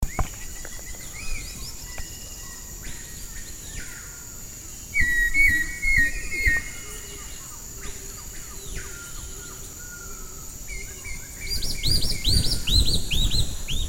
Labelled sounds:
Lawrence's Thrush (Turdus lawrencii)
- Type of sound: song
- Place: Explor Napo Lodge (canopy walkway), Peru
- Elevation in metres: 110
- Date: 2014-01-27 09:00